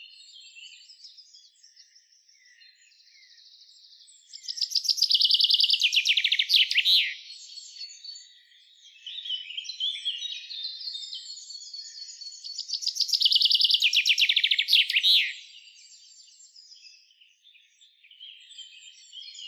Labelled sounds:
Common Chaffinch (Fringilla coelebs)
- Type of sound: song